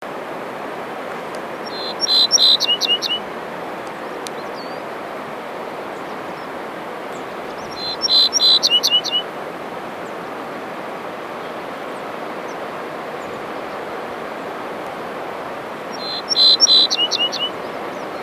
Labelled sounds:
Ortolan Bunting (Emberiza hortulana)
- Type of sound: song
- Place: Georgia Tmogvi, Georgia
- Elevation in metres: 1300
- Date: 2013-05-12 07:30